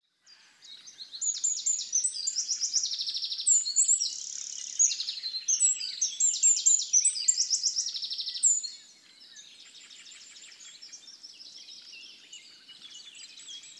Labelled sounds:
Eurasian Wren (Troglodytes troglodytes)
- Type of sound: song
- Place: Le Clat, Aude, Occitanie, France
- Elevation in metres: 1200
- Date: 2021-05-23 08:50